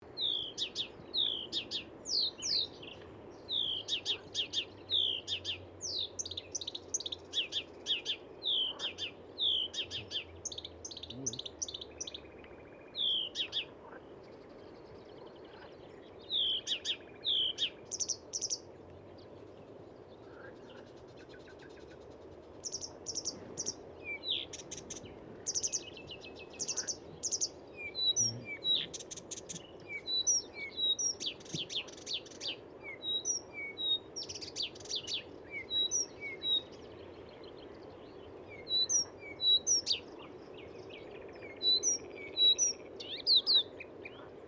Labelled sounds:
Blyth's Reed Warbler (Acrocephalus dumetorum)
- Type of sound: song
- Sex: male
- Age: adult
- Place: Egmond-Binnen, Bergen, Noord-Holland, Netherlands
- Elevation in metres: 10
- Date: 2021-06-05 14:15
- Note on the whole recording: NW3, bewolkt, droog, open duin, laag struikgewas